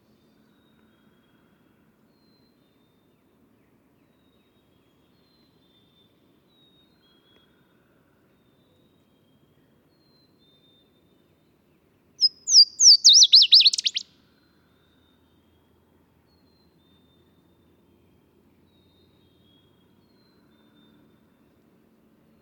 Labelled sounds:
Louisiana Waterthrush (Parkesia motacilla)
- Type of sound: song